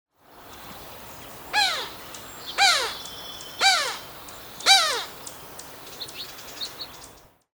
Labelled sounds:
Cooper's Hawk (Accipiter cooperii)
- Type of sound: call
- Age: adult
- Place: Monument Rd and nearby trails, Tijuana River Valley, San Diego, California, United States
- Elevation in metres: 10
- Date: 2020-04-23 06:25
- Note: adult near hidden Cooper's Hawk in eucalyptus tree grove